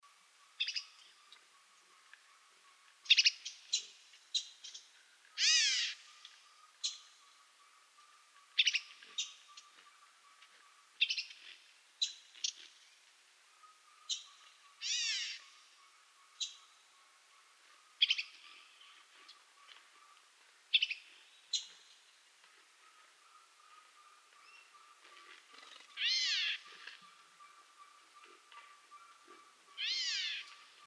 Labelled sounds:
Black-capped Gnatcatcher (Polioptila nigriceps)
- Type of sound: call
- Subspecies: restricta
- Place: Minas Nuevas, Álamos, Sonora, Mexico
- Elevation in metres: 500
- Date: 2014-12-22 08:12
- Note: several twitters and mews; Arroyo Aquamarina; 2nd recording of two of this individual with XC400782